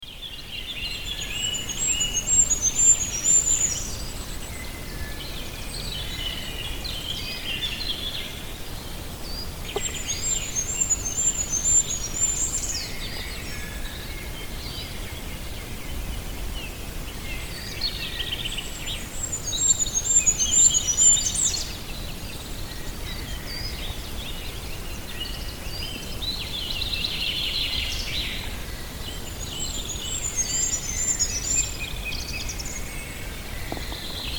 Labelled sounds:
Goldcrest (Regulus regulus)
- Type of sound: song
- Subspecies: regulus
- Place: France Forêt de Champfromier, Ain, France
- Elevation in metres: 1200
- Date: 2012-05-28 07:00